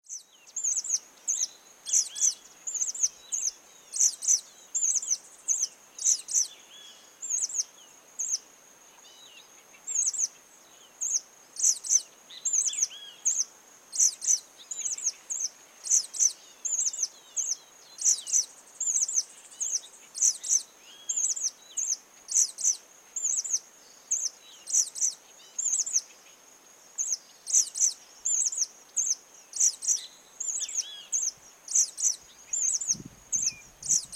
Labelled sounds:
Sooty-capped Hermit (Phaethornis augusti)
- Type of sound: song
- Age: adult
- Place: San Pedro Jagua, Cundinamarca, Colombia
- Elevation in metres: 1100
- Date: 2023-12-12 15:00